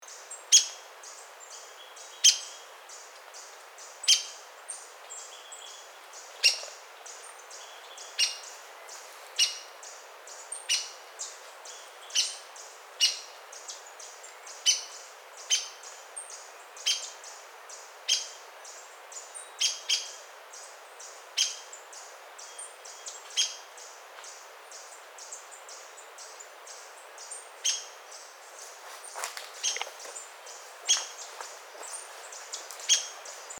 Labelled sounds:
Hairy Woodpecker (Leuconotopicus villosus)
- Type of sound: call
- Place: Sendero Los Quetzales, Chiriqui Province, Panama
- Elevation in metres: 2350
- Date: 2009-03-22 10:00